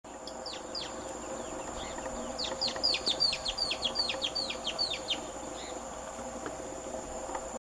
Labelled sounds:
Social Flycatcher (Myiozetetes similis)
- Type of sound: song
- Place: Marshes c. 12 km northeast of Ciudad Pemex, Macuspana Municipality, Tabasco, Mexico
- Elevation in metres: 10
- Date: 2015-08-28 10:00
- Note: Partial song, loud in foreground. Of more interest is the softer call note in the background, heard twice on this brief recording, which was given by Empidonax albigularis (seen), from an extensive marsh of dense tule